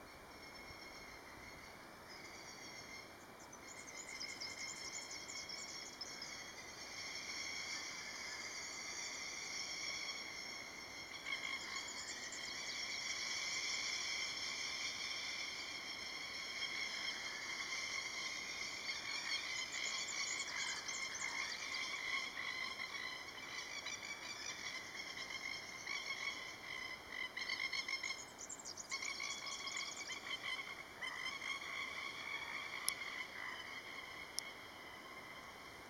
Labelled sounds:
Masked Lapwing (Vanellus miles)
- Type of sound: call
- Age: adult
- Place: Loongana, Central Coast Council, Tasmania, Australia
- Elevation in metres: 380
- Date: 2024-01-03 19:30
- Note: A flock of birds next to the river some of them calling in flight